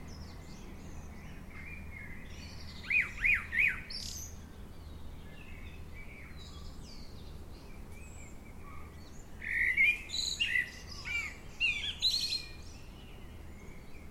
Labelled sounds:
Common Blackbird (Turdus merula)
- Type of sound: song